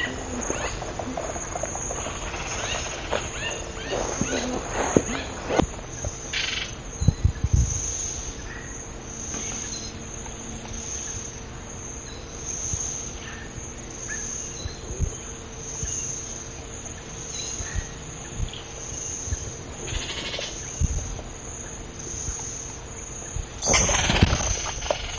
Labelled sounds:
Streak-backed Oriole (Icterus pustulatus)
- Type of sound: call
- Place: La Bajada, San Blas, Nayarit, Mexico
- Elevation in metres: 280
- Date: 2005-12-19 17:30